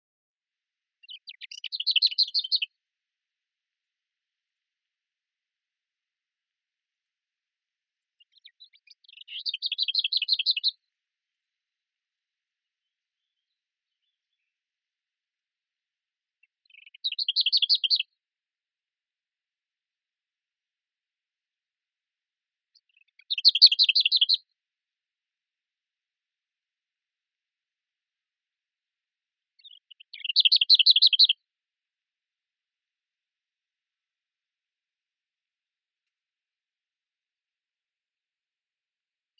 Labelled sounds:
Lesser Whitethroat (Curruca curruca)
- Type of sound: call
- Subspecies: curruca
- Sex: male
- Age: adult
- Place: Powiat łowicki, województwo łódzkie, Poland
- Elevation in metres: 80
- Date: 2020-07-03 17:00